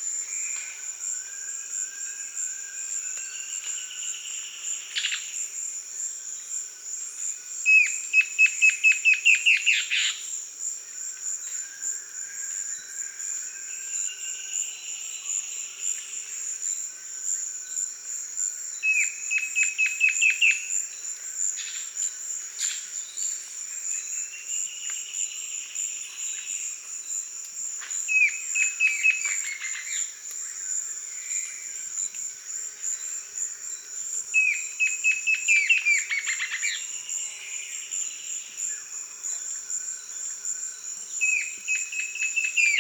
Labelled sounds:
Spix's Warbling Antbird (Hypocnemis striata)
- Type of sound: song